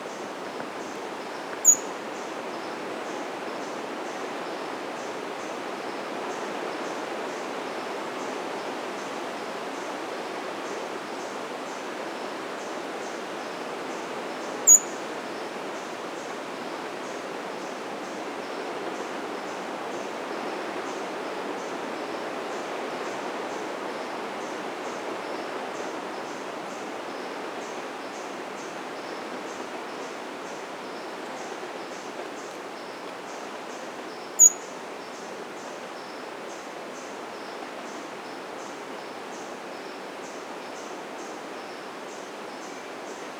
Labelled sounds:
Yellowish Flycatcher (Empidonax flavescens)
- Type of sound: call
- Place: Reserva Curi-Cancha, Monteverde, Puntarenas, Costa Rica
- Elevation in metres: 1500
- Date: 2024-02-13 07:00